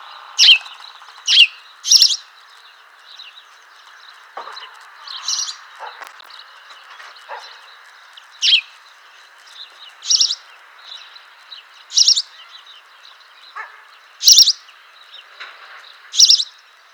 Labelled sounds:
House Sparrow (Passer domesticus)
- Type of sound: song
- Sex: male
- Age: adult
- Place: Valensole, Alpes-de-Haute-Provence, Provence-Alpes-Côte d'Azur, France
- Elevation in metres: 600
- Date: 2021-03-23 08:01
- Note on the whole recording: Mâle chanteur